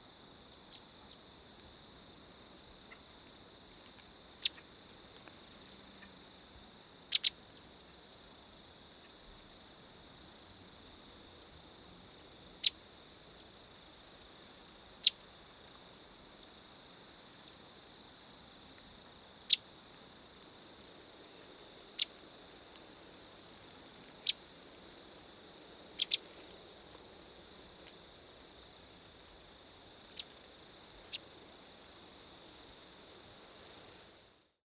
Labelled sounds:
Sedge Wren (Cistothorus stellaris)
- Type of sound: call